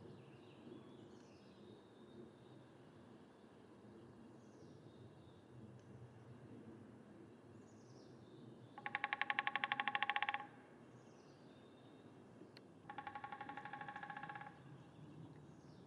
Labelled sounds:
American Three-toed Woodpecker (Picoides dorsalis)
- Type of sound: drumming